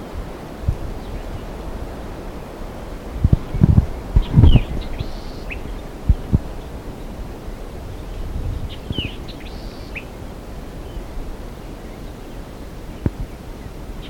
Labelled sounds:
White-eyed Vireo (Vireo griseus)
- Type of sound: song